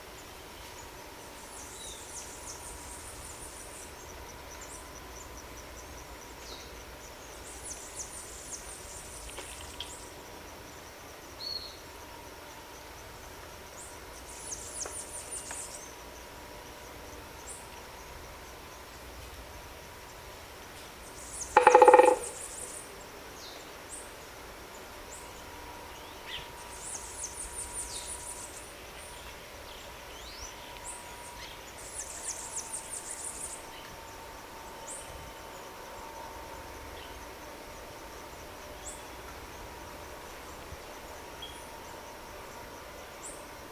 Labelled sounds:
Guayaquil Woodpecker (Campephilus gayaquilensis)
- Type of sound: drumming